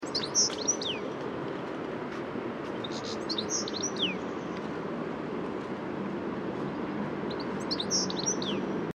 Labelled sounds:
European Goldfinch (Carduelis carduelis)
- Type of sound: song
- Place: London Borough of Southwark (near London), Greater London, England, United Kingdom
- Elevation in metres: 0
- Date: 2016-04-14 07:00